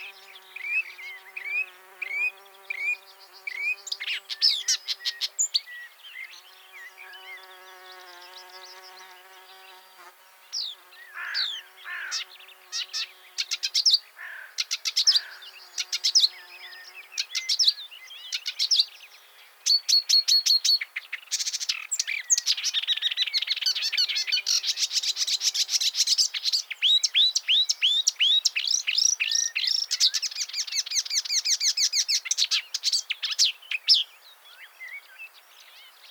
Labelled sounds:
Marsh Warbler (Acrocephalus palustris)